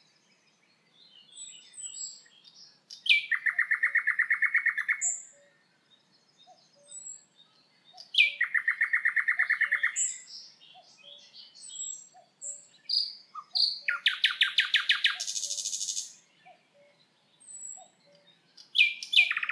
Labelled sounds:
Thrush Nightingale (Luscinia luscinia)
- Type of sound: song